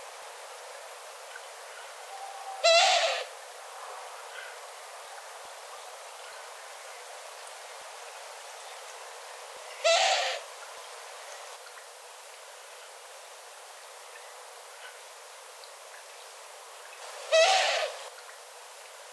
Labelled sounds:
Long-eared Owl (Asio otus)
- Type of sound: call